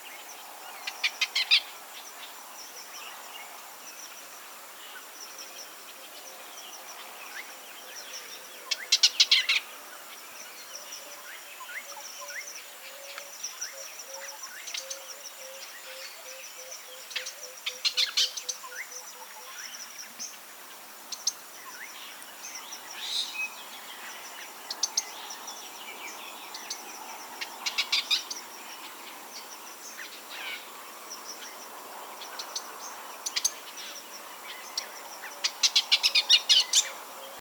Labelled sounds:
Upcher's Warbler (Hippolais languida)
- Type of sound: song